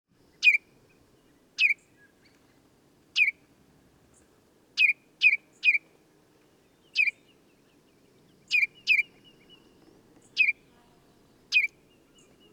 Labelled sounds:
Ruby-crowned Kinglet (Corthylio calendula)
- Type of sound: alarm call
- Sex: male
- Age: adult
- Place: Thirtymile Meadows, Okanogan County, Washington, United States
- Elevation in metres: 1900
- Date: 2021-06-21 12:08
- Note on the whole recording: Modification: edited to remove distracting mic-thumps and my own sniffling Habitat: Bird was in its nest tree, a Douglas Fir, at around 15-20 feet up. It's a sad story. This Kinglet was attempting to distract and lure away a trio of Canada Jays that were trying to raid its nest. You can hear their softs calls toward the end of the recording starting around 0:48, followed by flapping wings around 0:58. This went on for around 30 minutes until the Jays finally learned the location of the nest within the tree and fled with at least three eggs (one each)